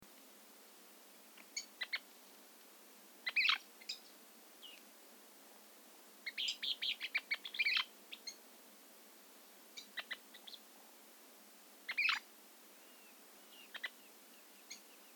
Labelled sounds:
Small-headed Elaenia (Elaenia sordida)
- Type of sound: song
- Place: Parna Caparaó, Alto Caparaó, Minas Gerais, Brazil
- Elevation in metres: 1870
- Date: 2017-08-16 09:00
- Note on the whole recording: There were two birds perched on top of the bushes (Baccharis sp.). Spontaneous song